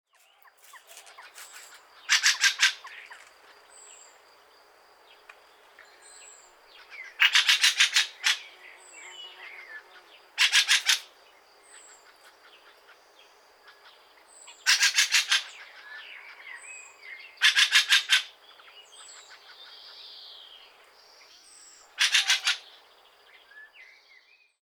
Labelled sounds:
Fieldfare (Turdus pilaris)
- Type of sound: alarm call
- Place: Gmina Lipowiec Kościelny (near Mlawa), Mława County, Masovian Voivodeship, Poland
- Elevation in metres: 140
- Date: 2015-05-24 16:00